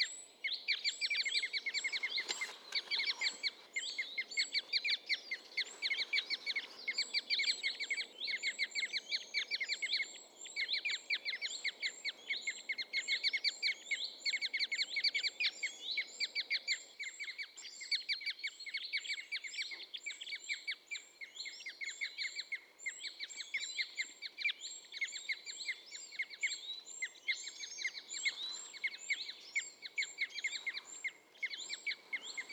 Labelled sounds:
Red Crossbill (Loxia curvirostra)